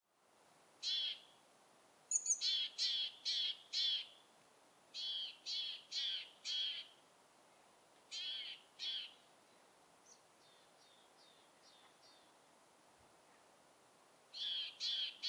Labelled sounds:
Grey-headed Chickadee (Poecile cinctus)
- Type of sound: call
- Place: Krokträsket, Juktådalen, Sorsele, Sweden
- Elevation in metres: 500
- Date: 2019-04-11 07:00